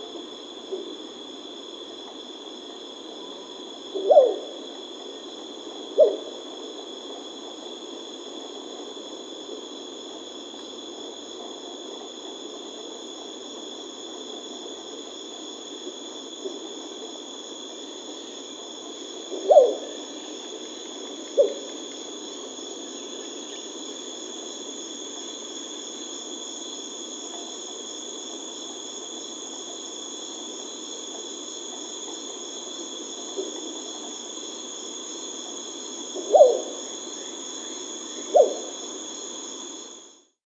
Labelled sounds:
Mottled Owl (Strix virgata)
- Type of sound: song